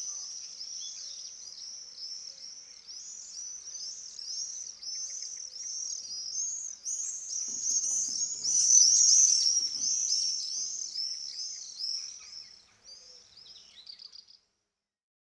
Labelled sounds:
Common Swift (Apus apus)
- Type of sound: flight call